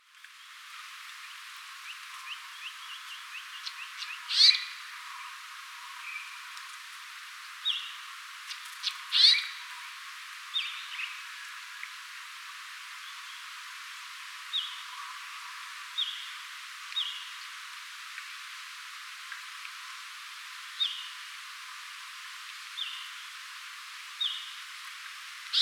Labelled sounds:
Dusky Woodswallow (Artamus cyanopterus)
- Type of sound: call
- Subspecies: cyanopterus
- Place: The Pilliga, New South Wales, Australia
- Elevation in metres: 320
- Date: 2020-06-28 10:00